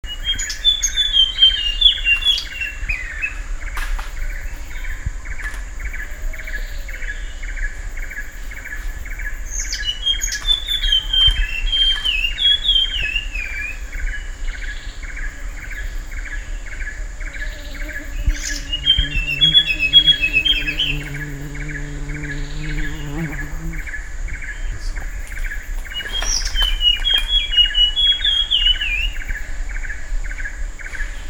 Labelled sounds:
Chinese Blue Flycatcher (Cyornis glaucicomans)
- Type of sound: song
- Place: Kaengkrachan, 2nd stream, Petchaburi, Thailand
- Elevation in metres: 140
- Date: 2018-03-17 15:00